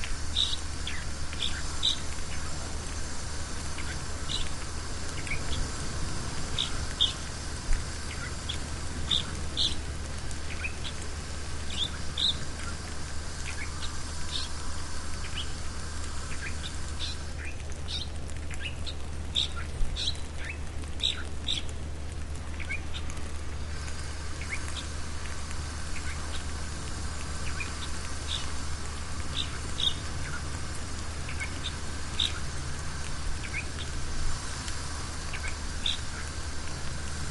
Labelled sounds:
San Cristobal Mockingbird (Mimus melanotis)
- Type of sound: song